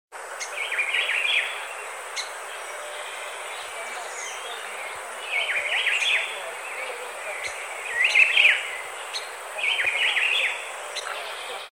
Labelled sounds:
Tooth-billed Tanager (Piranga lutea)
- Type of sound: call
- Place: near Brasso Seco, Northern Range, Trinidad & Tobago
- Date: 2007-04-08